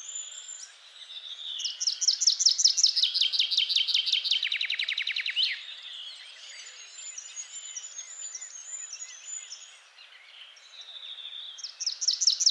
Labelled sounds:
Common Chaffinch (Fringilla coelebs)
- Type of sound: song